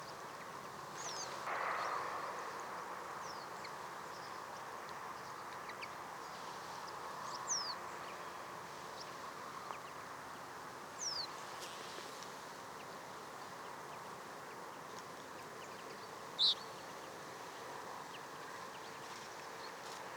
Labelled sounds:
Common Reed Bunting (Emberiza schoeniclus)
- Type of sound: "dzieuh" call, "tsiuu" call, flight call
- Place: Biscarrosse, Landes, Nouvelle-Aquitaine, France
- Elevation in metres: 20
- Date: 2019-10-27 08:00